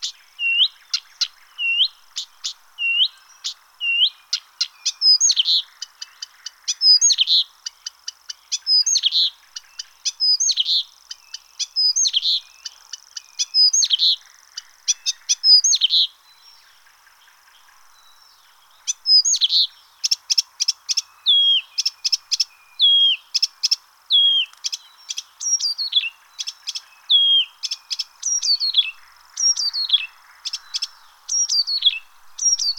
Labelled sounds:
Blyth's Reed Warbler (Acrocephalus dumetorum)